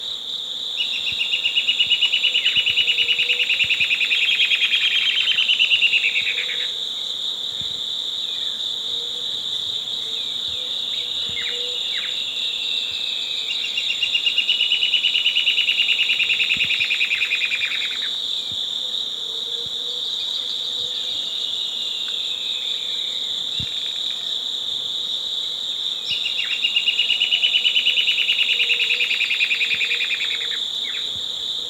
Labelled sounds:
White-browed Antbird (Myrmoborus leucophrys)
- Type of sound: song
- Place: Quebrada Upaquihua, Peru
- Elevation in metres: 420
- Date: 2013-08-09 07:00